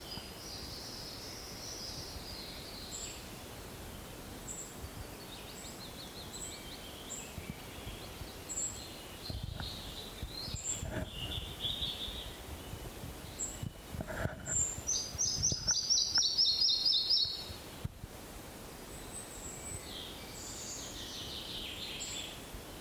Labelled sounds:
Red-breasted Flycatcher (Ficedula parva)
- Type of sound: song
- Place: Vråhålan, Mösseberg, Falköping, Västra Götaland County, Sweden
- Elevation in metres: 240
- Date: 2013-06-06 09:03